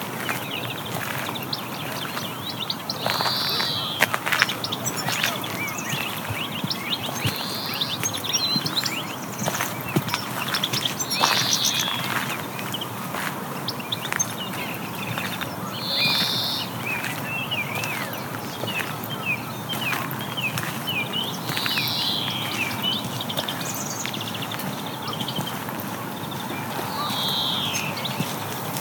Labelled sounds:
European Greenfinch (Chloris chloris)
- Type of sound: call
- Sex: male
- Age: adult
- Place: Merkinch Nature Reserve, Highland Council, Scotland, United Kingdom
- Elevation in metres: 0
- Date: 2020-04-29 18:00
- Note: A pair with this Male atop a tree calling and i assume the other being the female nearby